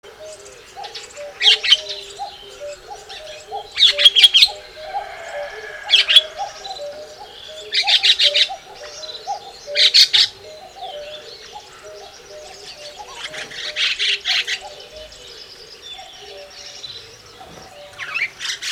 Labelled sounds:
White-cheeked Starling (Spodiopsar cineraceus)
- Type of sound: call, song
- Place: Spasskiy rayon, Primorskiy kray, Russian Federation
- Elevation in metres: 80
- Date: 2015-05-25 09:00